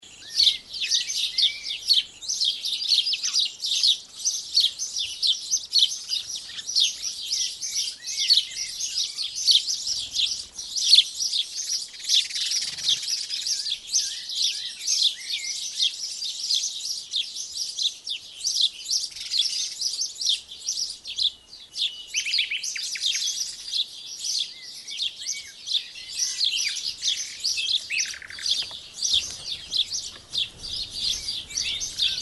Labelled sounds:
House Sparrow (Passer domesticus)
- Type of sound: alarm call, begging call, call, flight call
- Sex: female, male
- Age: juvenile
- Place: cerca del pantano de la minilla, sevilla, andalucía, Spain
- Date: 2016-06-02
- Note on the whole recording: Parte 27 de 31. Una jornada en una colonia de cría de gorrión común ubicada en el puente que cruza un pequeño arroyo en el campo cerca de una explotación de ganado vacuno. Junto a los gorriones se oyen en segundo plano las especies forestales que comparten este hábitat y también el macho residente de ruiseñor común que vive en la orilla del este arroyo. De vez en cuándo algún depredador hace que todas las aves de la zona prorrumpan en llamadas de alarma. Algún mugido esporádico denota la cercanía de las vacas de esta explotación